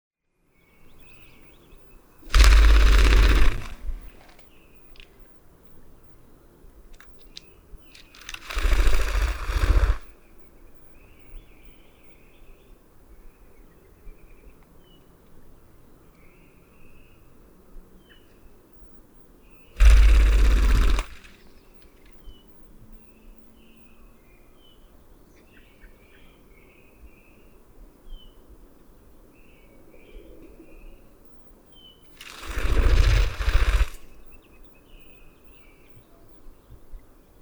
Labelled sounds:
Spruce Grouse (Canachites canadensis)
- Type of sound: drumming
- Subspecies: canace
- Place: Boot Cove Trail, Washington Co., Maine, United States
- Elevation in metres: 15
- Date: 2010-05-09 6:45
- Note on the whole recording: Bird flies from the ground to low perches in small trees with exaggerated wing beats